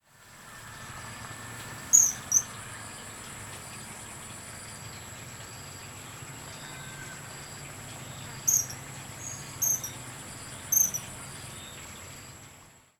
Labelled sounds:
Blue-eared Kingfisher (Alcedo meninting)
- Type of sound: song
- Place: Sumatra, Kabupaten Pelalawan, Riau, Indonesia
- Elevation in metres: 10
- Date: 2020-11-22 17:00
- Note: HPF@500 -6dB Amplify = -3dB Fade In Fade Out Kingfisher pair flew into some bushes next to a stream/drain. Pair was vocalizing nearby. One of them had a fish in the mouth. Same pair of Kingfishers as XC604619